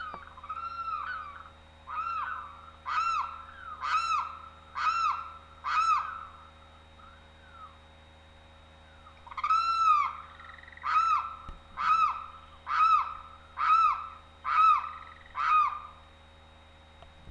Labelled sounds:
Limpkin (Aramus guarauna)
- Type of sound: song
- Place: Reserva Natural Rincón de Santa María. Ituzaingó, Corrientes, Argentina
- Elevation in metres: 90
- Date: 2019-06-15 18:00
- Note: Grabación de Aramus guarauna en la costa del lago de Yacyretá, en la Reserva Natural Rincón de Santa María